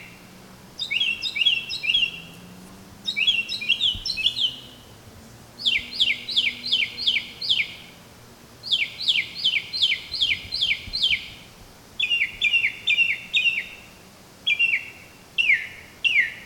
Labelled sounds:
Northern Mockingbird (Mimus polyglottos)
- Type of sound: song